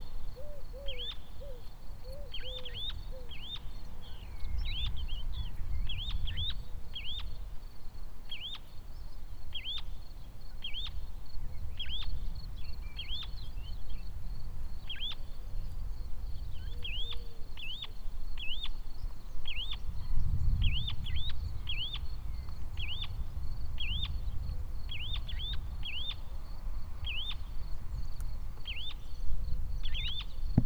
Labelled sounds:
Semipalmated Plover (Charadrius semipalmatus)
- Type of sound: call
- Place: Paul da Pedreira do Cabo Da Praia, Praia da Vitória, Azores, Portugal
- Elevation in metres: 0
- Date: 2022-05-09 19:43